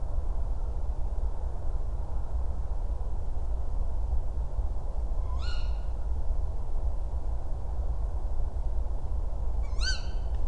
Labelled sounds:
Tawny Owl (Strix aluco)
- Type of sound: call